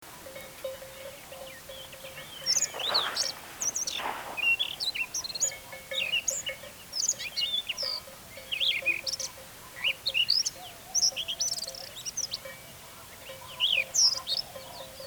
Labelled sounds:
Rufous-tailed Scrub Robin (Cercotrichas galactotes)
- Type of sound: song
- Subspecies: familiaris
- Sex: male
- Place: Karaulbazar District, Bukhara Province, Uzbekistan
- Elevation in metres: 220
- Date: 2014-05-09 05:00